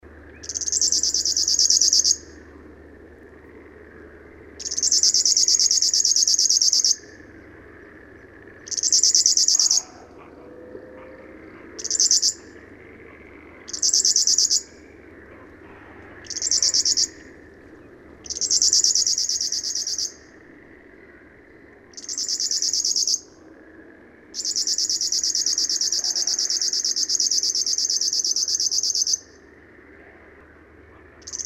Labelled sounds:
River Warbler (Locustella fluviatilis)
- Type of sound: song
- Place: Englerup, Ringsted, Region Zealand, Denmark
- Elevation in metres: 20
- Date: 2013-05-31 01:18